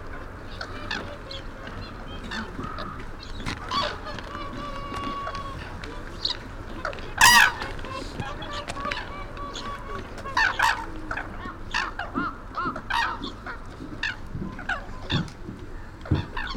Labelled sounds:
Red-crowned Crane (Grus japonensis)
- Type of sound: call